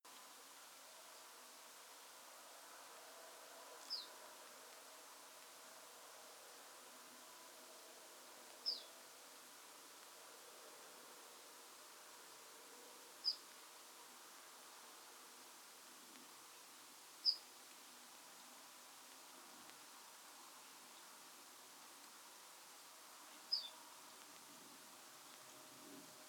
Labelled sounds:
Ortolan Bunting (Emberiza hortulana)
- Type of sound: flight call
- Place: Arnhem, Arnhem, Gelderland, Netherlands
- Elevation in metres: 10
- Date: 2018-08-17 02:23